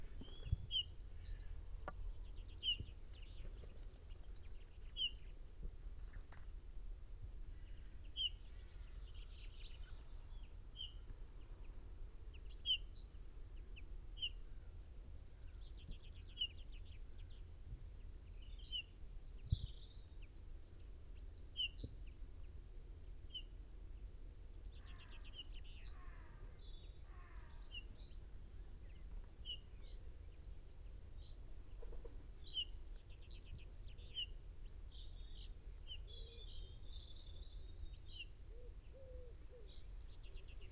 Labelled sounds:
Eurasian Bullfinch (Pyrrhula pyrrhula)
- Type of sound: call
- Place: Ryedale District (near West Lutton), North Yorkshire, England, United Kingdom
- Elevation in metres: 100
- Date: 2016-03-13 07:34